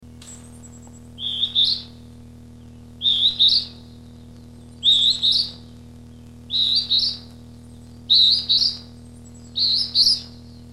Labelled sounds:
Rufous Hawk-Cuckoo (Hierococcyx hyperythrus)
- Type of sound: song
- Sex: male
- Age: adult
- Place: Komsomolsky District, Khabarovsk Krai, Russian Federation
- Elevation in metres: 120
- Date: 1994-05-27 11:30